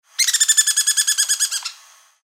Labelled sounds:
Sepia-capped Flycatcher (Leptopogon amaurocephalus)
- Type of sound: song
- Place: Yacutinga Lodge, Misiones, Argentina